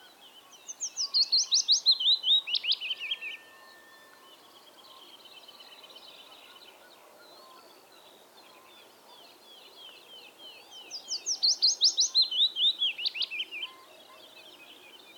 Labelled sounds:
Willow Warbler (Phylloscopus trochilus)
- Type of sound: song